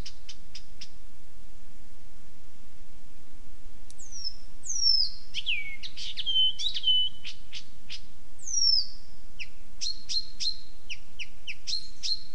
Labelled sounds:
Blyth's Reed Warbler (Acrocephalus dumetorum)
- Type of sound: song